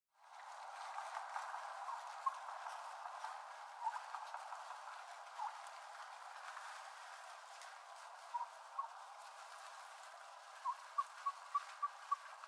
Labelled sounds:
Wild Turkey (Meleagris gallopavo)
- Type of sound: call
- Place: Cleveland National Forest (near Mount Laguna), San Diego County, California, United States
- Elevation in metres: 1700
- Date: 2012-11-28 10:21
- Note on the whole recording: quiet calls from a flock of a dozen birds slowly walking away from me through the oak/pine forest